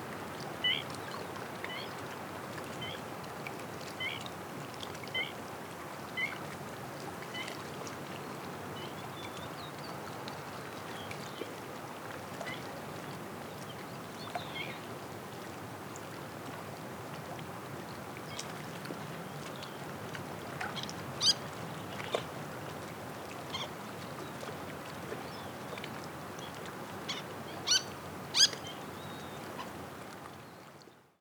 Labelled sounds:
Little Tern (Sternula albifrons)
- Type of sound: flight call